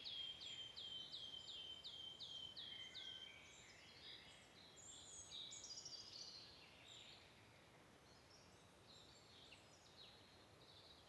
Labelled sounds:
Wood Warbler (Phylloscopus sibilatrix)
- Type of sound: song